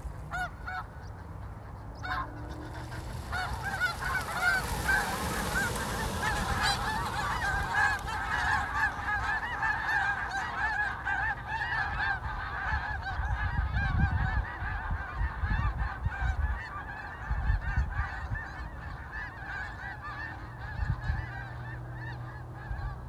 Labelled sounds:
Snow Goose (Anser caerulescens)
- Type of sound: call, flight call
- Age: adult, juvenile
- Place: Vale of White Horse District (near Cumnor), Oxfordshire, England, United Kingdom
- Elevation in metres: 70
- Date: 2023-11-16 08:30
- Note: Calls from feral flock (about 85 birds) on reservoir then leaving roost; although not mentioned in the 2021 RBBP Report, the flock includes juveniles so they must be breeding somewhere; most if not all members of the flock resemble Lesser Snow Goose